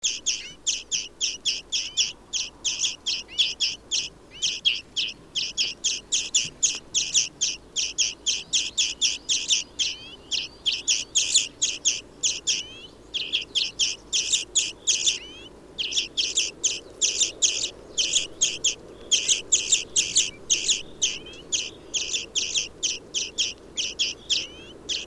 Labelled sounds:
European Greenfinch (Chloris chloris)
- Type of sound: begging call
- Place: Ramosch GR, Switzerland
- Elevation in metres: 1500
- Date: 2007-05-30